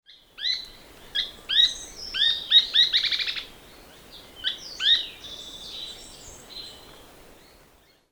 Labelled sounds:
Azara's Spinetail (Synallaxis azarae)
- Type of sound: song
- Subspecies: media
- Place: Napo: 'Cabañas San Isidro', 1-2 km SW Cosanga, Ecuador
- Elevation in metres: 2050